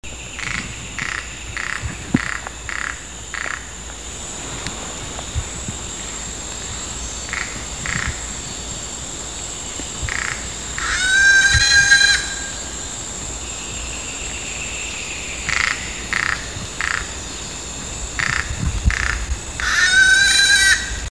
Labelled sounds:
Guianan Toucanet (Selenidera piperivora)
- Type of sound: call
- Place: Bakhuys mountains, Suriname
- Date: 2006-05-07
- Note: score for dry rattle.also: drawn out call